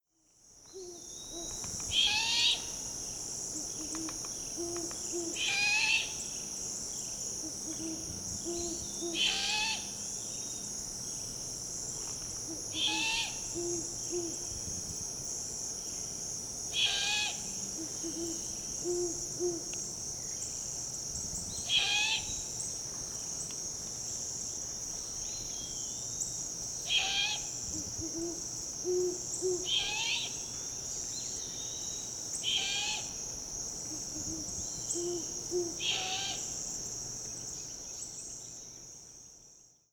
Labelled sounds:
Great Horned Owl (Bubo virginianus)
- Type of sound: begging call
- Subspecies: virginianus
- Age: juvenile
- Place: Skidaway Island, Chatham County, GA USA, United States
- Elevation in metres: 0
- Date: 2016-08-28 05:30
- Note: This is the begging call of a juvenile Great Horned Owl. The parent is refusing to feed it. Great Horned Owls are on the nest by January, and the young have fledged in spring